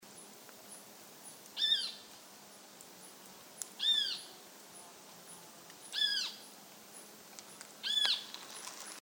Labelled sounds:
Ocellated Tapaculo (Acropternis orthonyx)
- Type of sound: call
- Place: Cerro Gabinete, Colombia
- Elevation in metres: 2500
- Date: 2021-10-22 08:30